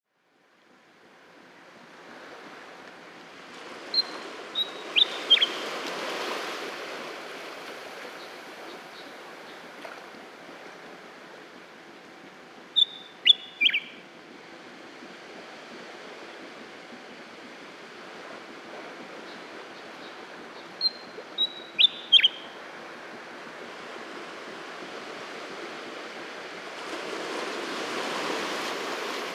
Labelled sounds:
Willie Wagtail (Rhipidura leucophrys)
- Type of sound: song
- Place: Waigeo, Raja Ampat Islands, West Papua, Indonesia
- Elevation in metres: 750
- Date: 2014-12-30 07:16